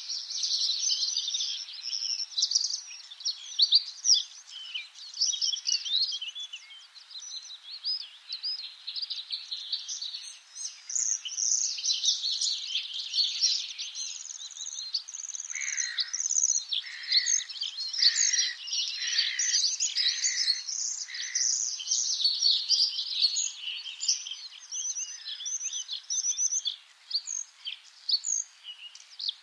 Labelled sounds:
Bluethroat (Luscinia svecica)
- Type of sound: song